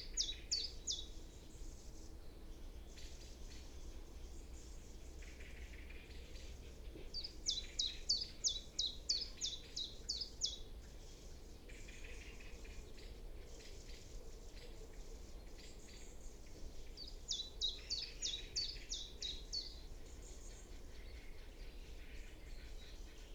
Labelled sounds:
Common Chiffchaff (Phylloscopus collybita)
- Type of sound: song